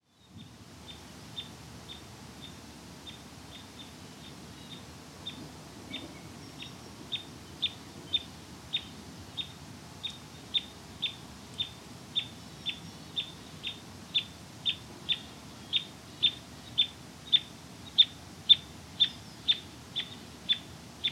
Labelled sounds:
Parrot Crossbill (Loxia pytyopsittacus)
- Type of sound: flight call
- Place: Vindeln, Vindeln Municipality, Västerbottens län, Sweden
- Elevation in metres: 170
- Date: 2024-02-20 12:00
- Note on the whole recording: SNR 39dB (ISO/ITU). Call type N21